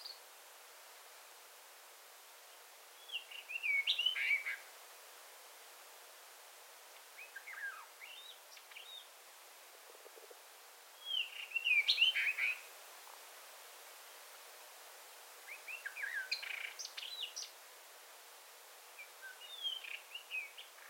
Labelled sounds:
Little Rock Thrush (Monticola rufocinereus)
- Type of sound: song